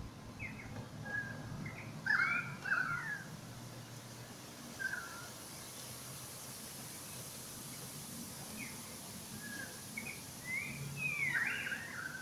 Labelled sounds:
Pied Currawong (Strepera graculina)